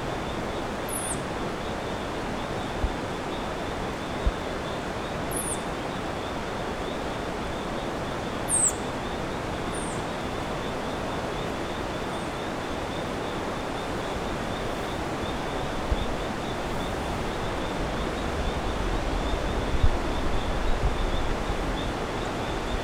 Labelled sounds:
Golden Tanager (Tangara arthus)